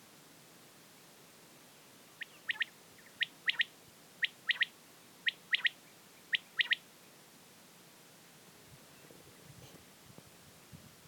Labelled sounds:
Common Quail (Coturnix coturnix)
- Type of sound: song